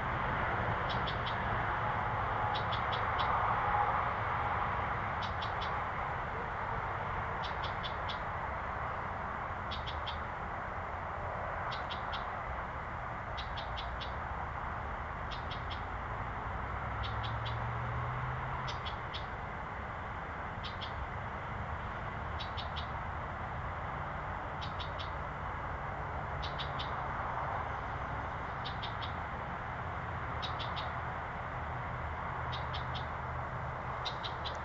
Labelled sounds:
Red-backed Shrike (Lanius collurio)
- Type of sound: alarm call